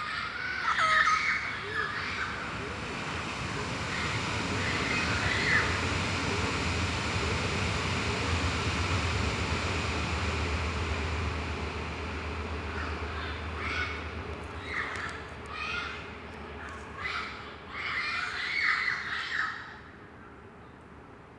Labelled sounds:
Yellow-headed Amazon (Amazona oratrix)
- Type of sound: call